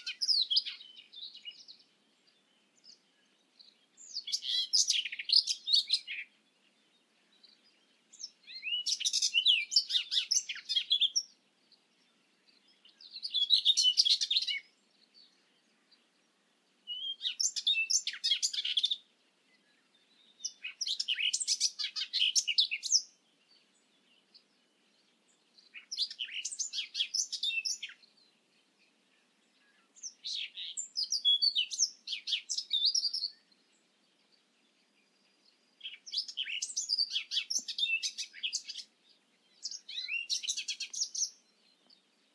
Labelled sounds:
Common Whitethroat (Curruca communis)
- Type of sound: song